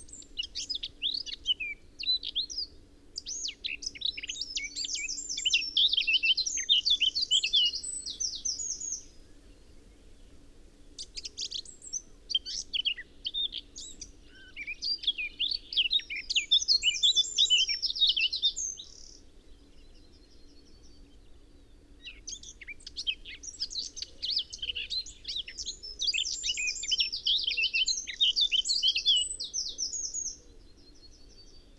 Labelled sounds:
Eurasian Blackcap (Sylvia atricapilla)
- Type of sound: song